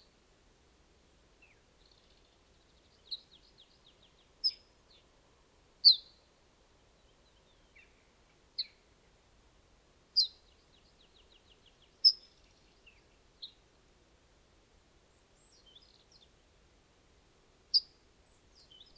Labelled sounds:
Ortolan Bunting (Emberiza hortulana)
- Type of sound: call